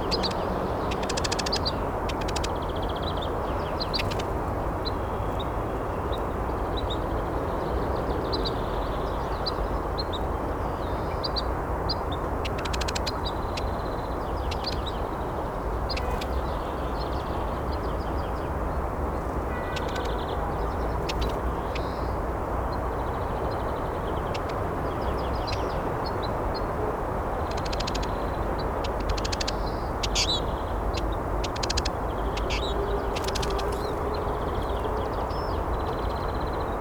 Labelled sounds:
Eurasian Siskin (Spinus spinus)